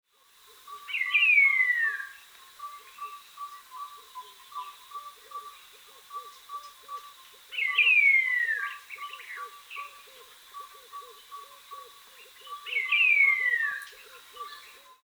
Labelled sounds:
Honeyguide Greenbul (Baeopogon indicator)
- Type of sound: call
- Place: Kalwelwa area, Mwinilunga, North-Western province, Zambia
- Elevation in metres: 1400
- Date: 2020-07-02